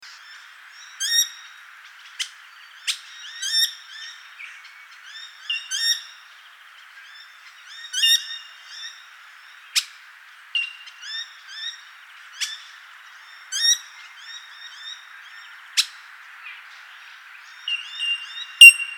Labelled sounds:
Bell Miner (Manorina melanophrys)
- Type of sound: call, song
- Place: Yea Wetlands, Victoria, Australia
- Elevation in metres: 170
- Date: 2015-10-13 11:40